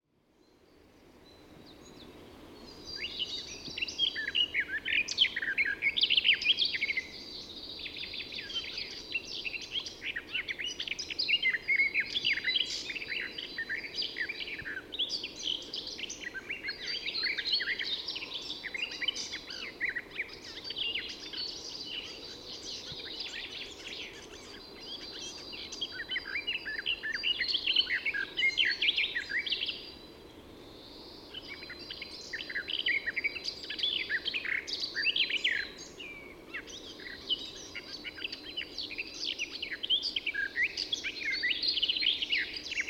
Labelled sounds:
Garden Warbler (Sylvia borin)
- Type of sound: song
- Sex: male
- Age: adult
- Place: Alhagen våtmark, Nynäshamn, Södermanland, Sweden
- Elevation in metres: 20
- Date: 2023-06-03 10:30